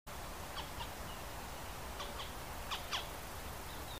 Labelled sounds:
Montagu's Harrier (Circus pygargus)
- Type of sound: flight call
- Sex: male
- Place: bollullos par del condado, huelva, andalucía, Spain
- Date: 2016-06-25
- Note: Grabado en una zona con mezcla de olivar y viña de secano. el nido está en un pastizal de barbecho de avena loca